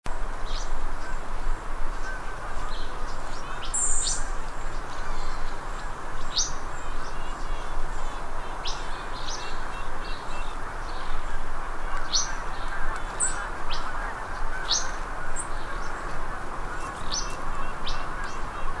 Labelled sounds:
Willow Flycatcher (Empidonax traillii)
- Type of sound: call
- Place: Swan Lake, Victoria, Vancouver Island, BC, Canada
- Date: 2012-08-26 06:38
- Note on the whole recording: whit' calls from adult, plus buzz calls from a second WIFL which may have been either adult or juvenile. Recorded on a Marantz PMD661 recorder using a Sennheiser ME66 microphone